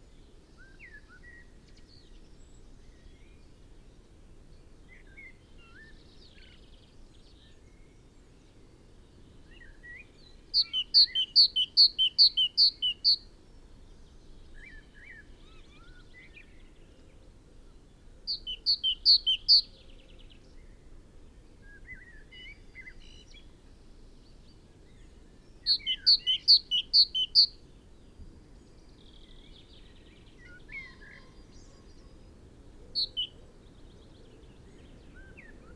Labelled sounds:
Great Tit (Parus major)